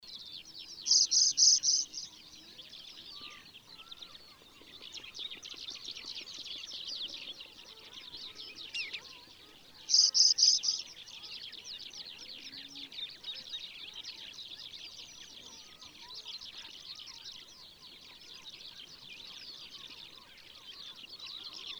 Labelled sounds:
Pallas's Reed Bunting (Emberiza pallasi)
- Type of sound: song
- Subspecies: lydiae
- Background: Vega Gull (Larus vegae)
- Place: Terkhiin Tsagaan Nuur, Mongolia
- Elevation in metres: 2100
- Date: 2013-06-09 06:16